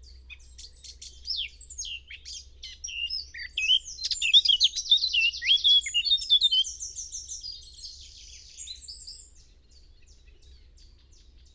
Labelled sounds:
Eurasian Blackcap (Sylvia atricapilla)
- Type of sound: song